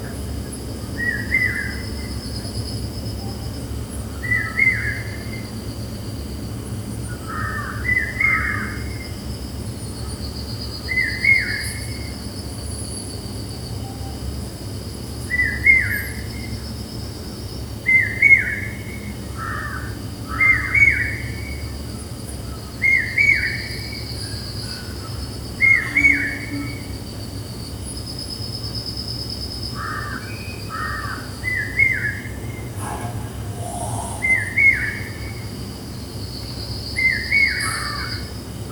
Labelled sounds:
Common Hawk-Cuckoo (Hierococcyx varius)
- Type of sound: call
- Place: IIT Madras, Chennai, Tamil Nadu, India
- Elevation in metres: 10
- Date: 2017-12-08 04:30